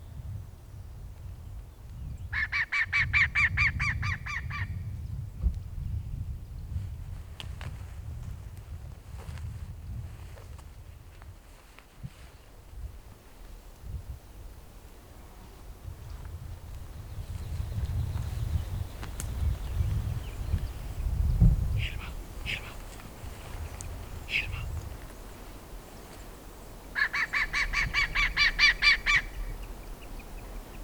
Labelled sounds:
Black-chested Buzzard-Eagle (Geranoaetus melanoleucus)
- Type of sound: flight call